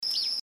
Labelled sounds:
Darwin's Flycatcher (Pyrocephalus nanus)
- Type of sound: call
- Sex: male
- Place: highlands of Santa Cruz, Galapagos, Ecuador
- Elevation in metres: 700
- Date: 2018-03-28 09:00
- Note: Editado por Cristian “el Pupis” Poveda